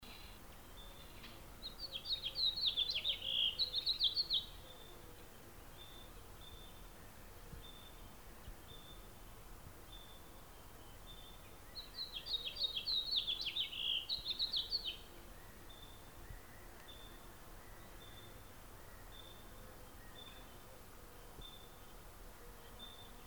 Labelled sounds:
House Finch (Haemorhous mexicanus)
- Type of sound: song
- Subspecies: frontalis
- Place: Laguna Hanson, Sierra Juarez, Mexico
- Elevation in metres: 1600
- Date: 2006-05-12 08:45
- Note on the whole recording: Different individual from prior cut